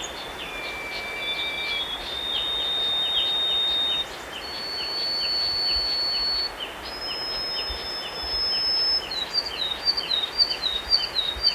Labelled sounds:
Hume's Bush Warbler (Horornis brunnescens)
- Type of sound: call, song
- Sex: male
- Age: adult
- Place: Chendebji area, Trongsa, Bhutan
- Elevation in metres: 2600
- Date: 1994-05-15 10:30
- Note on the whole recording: I originally recorded the bird calling as heard in Cut 1. Its reaction to playback of its call was all of the consequent singing heard thereafter